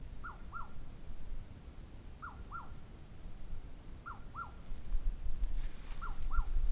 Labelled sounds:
Freckled Nightjar (Caprimulgus tristigma)
- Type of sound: call, song
- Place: Erongo Region, Namibia
- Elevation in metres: 1200
- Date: 2016-10-22 21:30